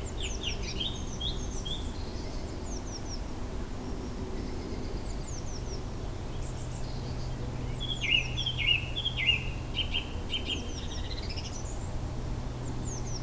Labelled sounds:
Song Thrush (Turdus philomelos)